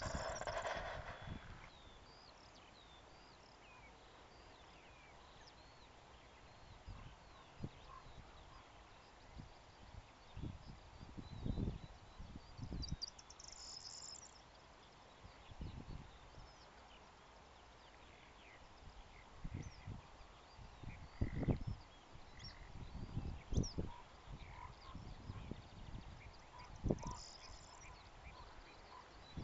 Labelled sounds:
Corn Bunting (Emberiza calandra)
- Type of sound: song